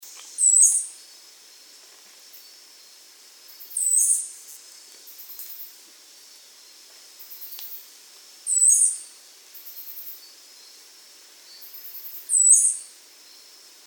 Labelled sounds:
Uniform Finch (Haplospiza unicolor)
- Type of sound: song
- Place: Itatiaia National Park. Rio Maromba trail, Brazil
- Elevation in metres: 1500
- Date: 2008-11-13 16:59